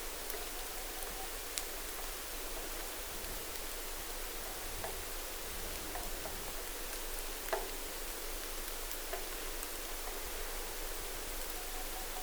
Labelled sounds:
Boreal Owl (Aegolius funereus)
- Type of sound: song